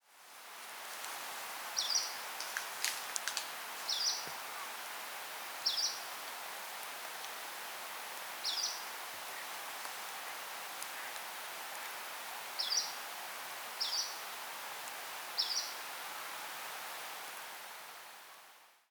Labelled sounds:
Hume's Leaf Warbler (Phylloscopus humei)
- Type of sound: call
- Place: Sääre, Torgu vald, Saaremaa, Estonia
- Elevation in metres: 10
- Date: 2022-10-22 17:00